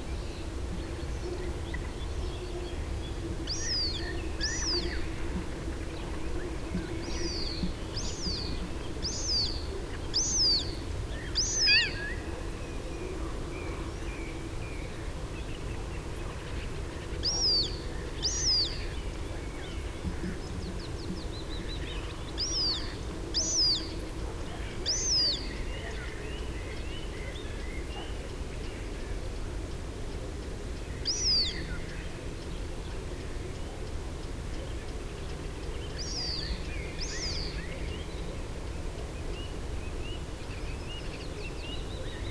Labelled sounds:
Western Marsh Harrier (Circus aeruginosus)